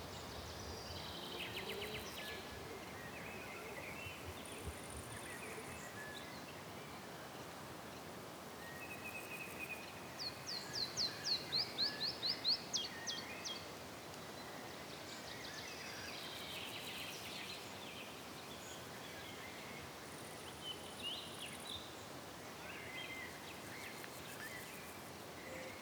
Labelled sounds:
Common Chiffchaff (Phylloscopus collybita)